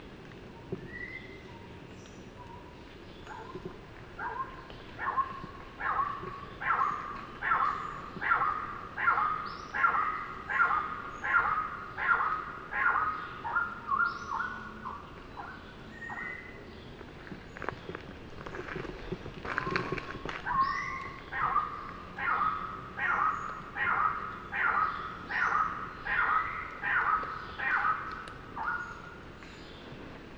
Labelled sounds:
Long-tailed Wood Partridge (Dendrortyx macroura)
- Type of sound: song
- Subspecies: oaxacae
- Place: San Pablo Etla, San Pablo Etla, Oaxaca, Mexico
- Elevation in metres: 2300
- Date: 2023-07-01 08:38